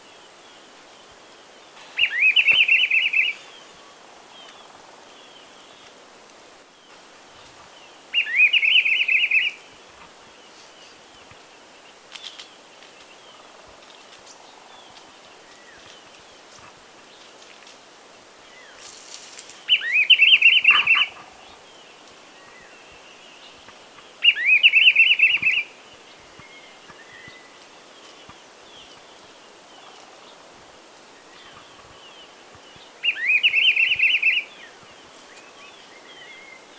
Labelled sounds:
Bar-winged Wren-Babbler (Spelaeornis troglodytoides)
- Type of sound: song
- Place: Eaglenest Pass, Eaglenest WLS, Arunachal Pradesh, India
- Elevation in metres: 2790
- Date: 2017-03-17 06:15